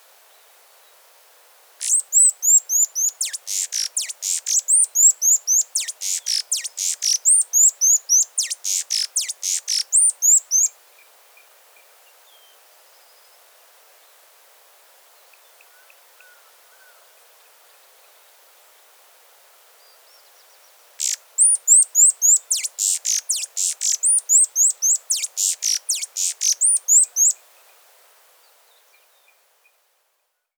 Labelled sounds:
Coppery Metaltail (Metallura theresiae)
- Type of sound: song
- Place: San Francisco del Yeso (near Collonce), Chachapoyas, Amazonas, Peru
- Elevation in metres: 3500
- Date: 2023-12-03 07:00
- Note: same ind. as XC855314